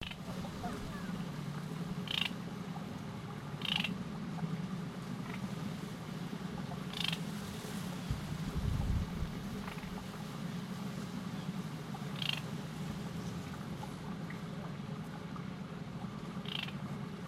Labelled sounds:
Great Reed Warbler (Acrocephalus arundinaceus)
- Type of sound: call
- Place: Bilyavtsi, Brodivs'kyi district, Lviv Oblast, Ukraine
- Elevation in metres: 200
- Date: 2021-07-04 10:30